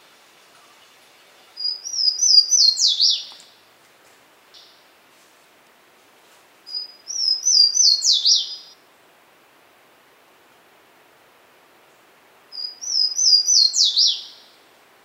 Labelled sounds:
Swainson's Warbler (Limnothlypis swainsonii)
- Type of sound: song